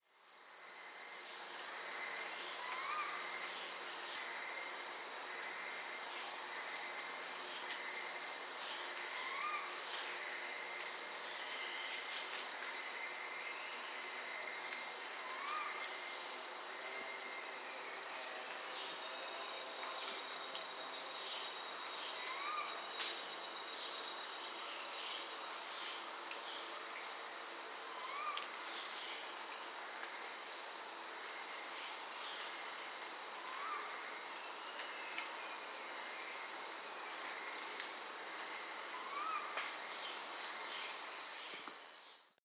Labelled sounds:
Gould's Frogmouth (Batrachostomus stellatus)
- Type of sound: call
- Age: adult
- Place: Jenut Muda, Taman Negara Pahang, Malaysia
- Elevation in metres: 80
- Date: 2023-08-28 19:30